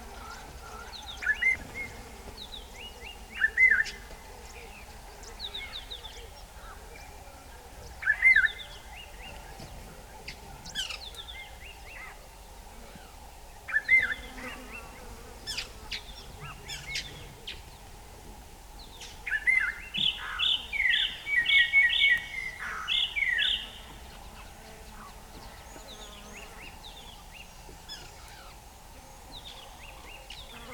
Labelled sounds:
Collared Palm Thrush (Cichladusa arquata)
- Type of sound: song